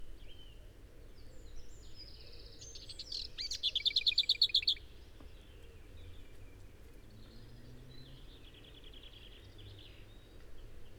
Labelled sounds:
Lesser Whitethroat (Curruca curruca)
- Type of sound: song
- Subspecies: curruca
- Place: Ryedale District (near Helperthorpe), North Yorkshire, England, United Kingdom
- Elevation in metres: 80
- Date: 2020-05-13 07:50